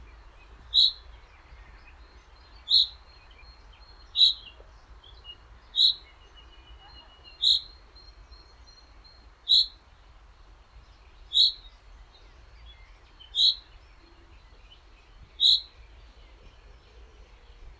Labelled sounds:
Common Chaffinch (Fringilla coelebs)
- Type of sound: call
- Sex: male
- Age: adult
- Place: Arrondissement de Grenoble (near Crolles), Isere, Auvergne-Rhône-Alpes, France
- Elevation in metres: 240
- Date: 2022-05-03 13:30